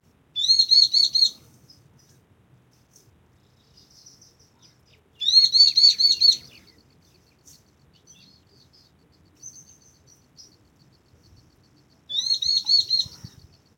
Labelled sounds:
Chestnut-capped Babbler (Timalia pileata)
- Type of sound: call
- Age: adult
- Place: Pipal Parao Range, Udham Singh Nagar, Uttarakhand, India
- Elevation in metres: 240
- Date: 2019-12-21 10:19